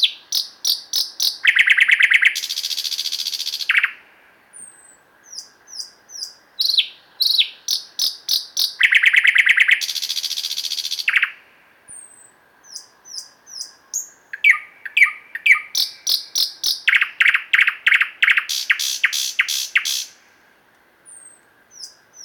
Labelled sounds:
Thrush Nightingale (Luscinia luscinia)
- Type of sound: song